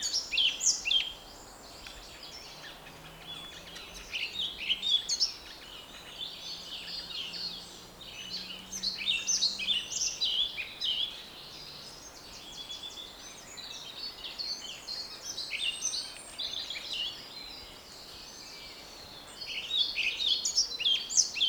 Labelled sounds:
Atlas Pied Flycatcher (Ficedula speculigera)